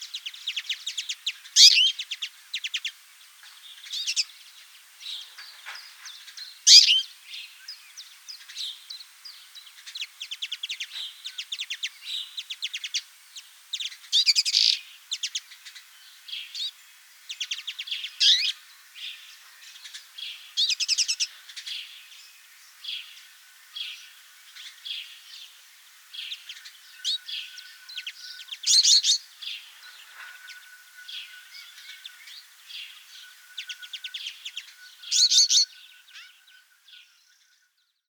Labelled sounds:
Twite (Linaria flavirostris)
- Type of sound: call